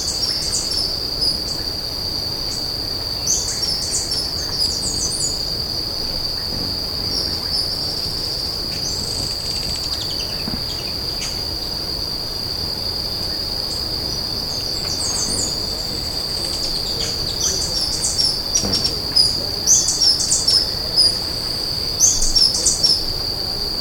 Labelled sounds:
Golden-tailed Sapphire (Chrysuronia oenone)